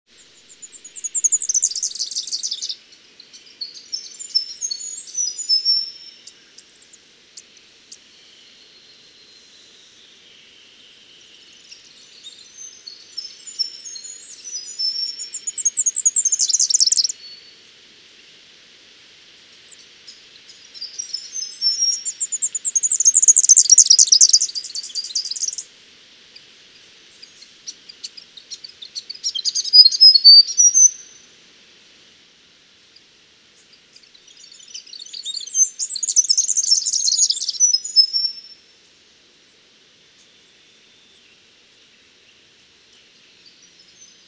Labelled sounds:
Superb Fairywren (Malurus cyaneus)
- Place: Gulpa Forest, Deniliquin NSW, Australia
- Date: 2011-12-20 09:06
- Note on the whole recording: Song of two males